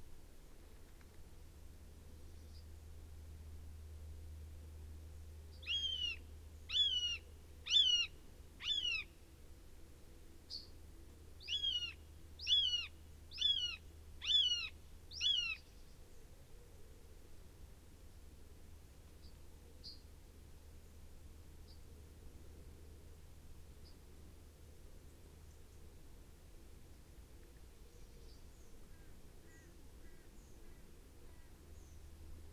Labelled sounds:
Common Buzzard (Buteo buteo)
- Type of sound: call